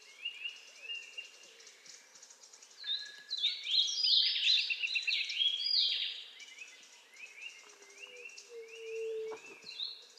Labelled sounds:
Red-breasted Chat (Granatellus venustus)
- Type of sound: song